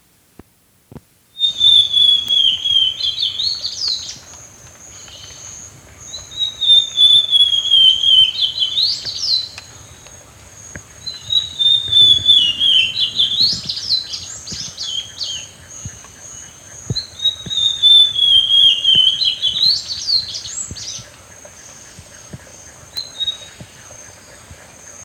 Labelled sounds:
Amazonian Grosbeak (Cyanoloxia rothschildii)
- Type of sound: song